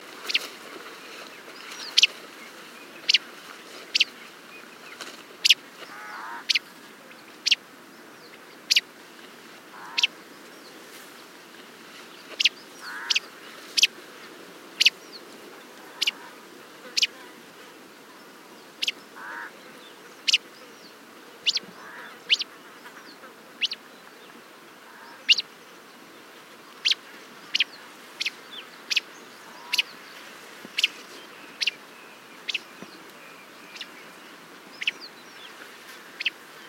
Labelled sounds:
African Pipit (Anthus cinnamomeus)
- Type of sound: call
- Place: Igumbilo Ranch, Makete, Njombe, Mbeya Region, Tanzania
- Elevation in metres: 2600
- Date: 2018-12-26 08:30
- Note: H5 Telinga MKII